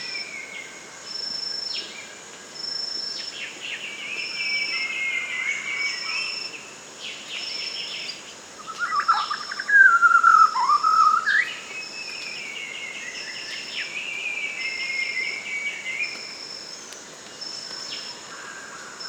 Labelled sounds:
White-crowned Shama (Copsychus stricklandii)
- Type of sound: song